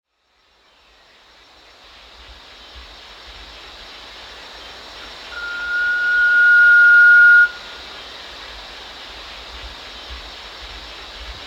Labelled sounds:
Blue-banded Pitta (Erythropitta arquata)
- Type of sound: song
- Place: Danum Valley, Sabah, Borneo, Malaysia
- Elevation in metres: 240